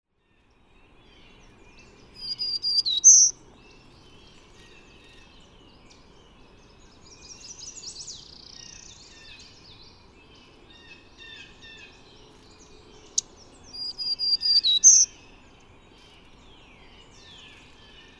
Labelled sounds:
Black-throated Green Warbler (Setophaga virens)
- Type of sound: call, song
- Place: Elsen's Hill, DuPage County, Illinois, United States
- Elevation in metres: 240
- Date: 2020-05-12 05:57